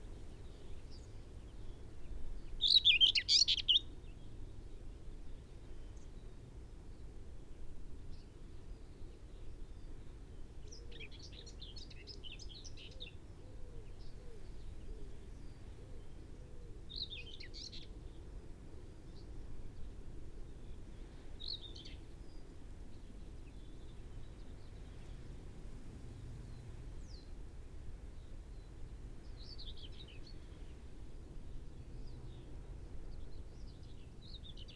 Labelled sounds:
Common Whitethroat (Curruca communis)
- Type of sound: song
- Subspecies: communis
- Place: Ryedale District (near Helperthorpe), North Yorkshire, England, United Kingdom
- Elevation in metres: 80
- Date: 2021-06-05 05:44